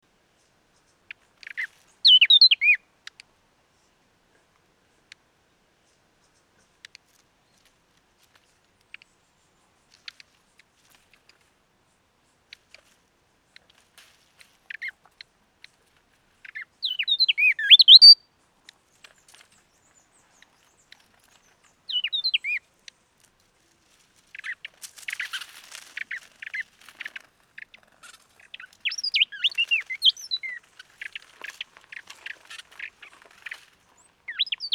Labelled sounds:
Hermit Wood Wren (Henicorhina anachoreta)
- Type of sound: call, song
- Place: San Lorenzo Ridge, Santa Marta Mountains, Colombia
- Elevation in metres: 2600
- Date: 2014-01-24 09:00
- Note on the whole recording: response to playback from the same pair as in XC165606